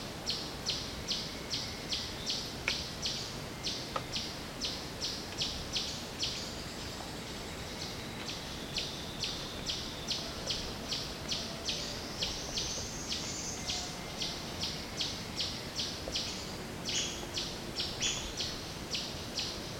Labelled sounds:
Sparkling Violetear (Colibri coruscans)
- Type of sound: call